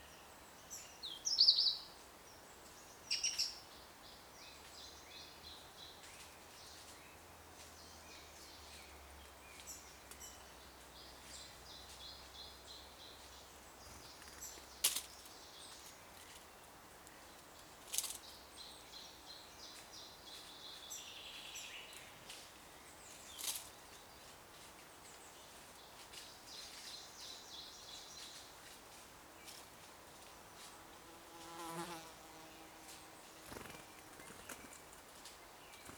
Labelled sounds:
Eurasian Wren (Troglodytes troglodytes)
- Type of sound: song